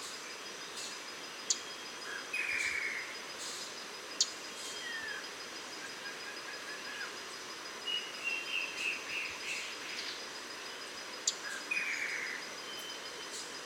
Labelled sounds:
Canada Warbler (Cardellina canadensis)
- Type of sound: call